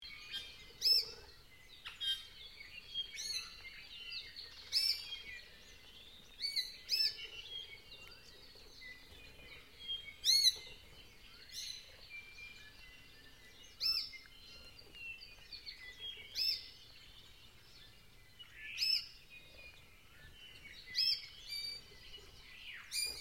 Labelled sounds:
Hawaii Creeper (Loxops mana)
- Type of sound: alarm call, call
- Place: Kipuka Ahiu, Northwest Fragment, Hawaii County, Hawaii, United States
- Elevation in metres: 1800
- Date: 2010-02-04 17:36